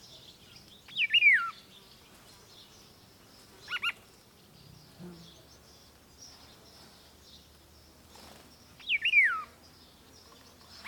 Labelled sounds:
Eurasian Golden Oriole (Oriolus oriolus)